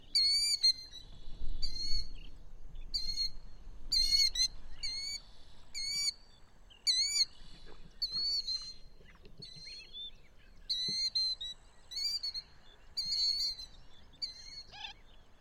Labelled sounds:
Killdeer (Charadrius vociferus)
- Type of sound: alarm call, flight call, song
- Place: General Bravo, Nuevo León, Mexico
- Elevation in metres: 260
- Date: 2017-05-15 10:30